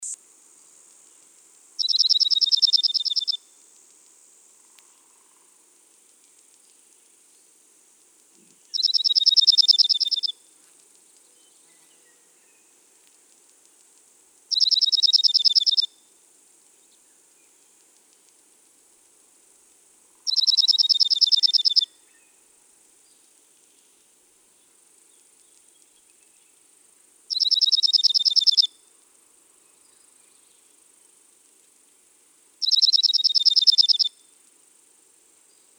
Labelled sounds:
Dark-eyed Junco (Junco hyemalis)
- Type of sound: song
- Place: Carman Valley, Sierra County, California, United States
- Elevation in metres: 1500
- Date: 2000-06-14 09:58
- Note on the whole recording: On top spire of tall conifer. Same individual as recorded in XC381590